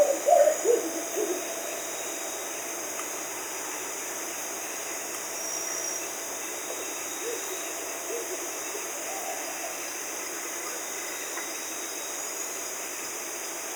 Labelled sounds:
African Wood Owl (Strix woodfordii)